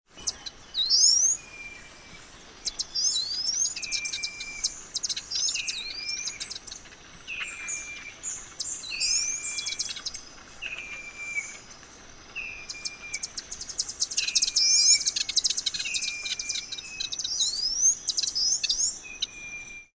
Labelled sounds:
Grey-and-gold Tanager (Poecilostreptus palmeri)
- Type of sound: call
- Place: La Union Road, 6.5 km NW of Alto Tambo, Esmeraldas, Ecuador
- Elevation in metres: 650
- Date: 2012-02-20 9:10